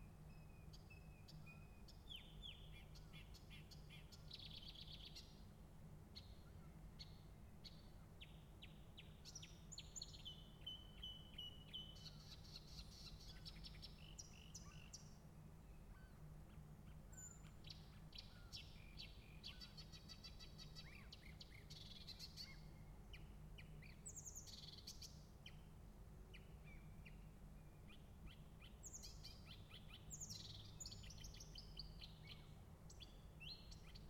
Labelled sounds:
Marsh Warbler (Acrocephalus palustris)
- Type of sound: song